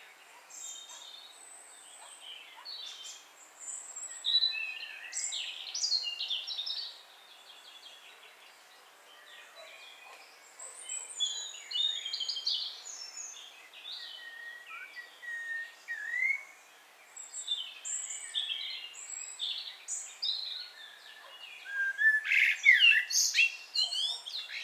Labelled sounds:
Common Blackbird (Turdus merula)
- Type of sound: song